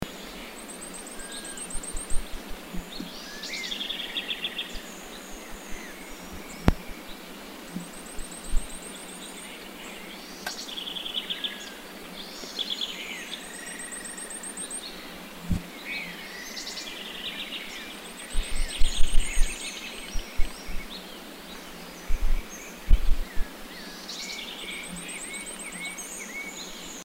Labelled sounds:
Fawn-breasted Tanager (Pipraeidea melanonota)
- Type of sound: song
- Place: Monte Alegre, Telêmaco Borba, Paraná, Brazil
- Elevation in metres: 850
- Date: 2011-10-14 07:00
- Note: FNJV 29463 - Casa da Floresta